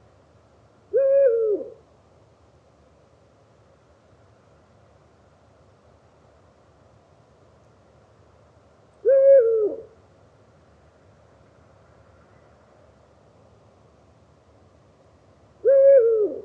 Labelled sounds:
Eurasian Eagle-Owl (Bubo bubo)
- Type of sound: female song